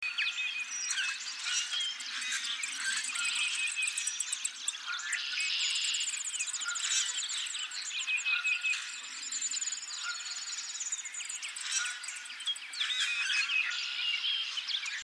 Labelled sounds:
Field Sparrow (Spizella pusilla)
- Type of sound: call
- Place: Prime Hook, DE, United States
- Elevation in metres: 0
- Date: 2011-05-01 06:05